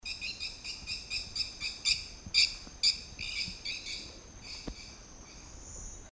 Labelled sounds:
Maroon-tailed Parakeet (Pyrrhura melanura)
- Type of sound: call
- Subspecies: pacifica
- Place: 2.7km E Alto Tambo, Esmeraldas, Ecuador
- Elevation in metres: 890
- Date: 1997-07-28 08:30
- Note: Natural flight calls from one bird, unseen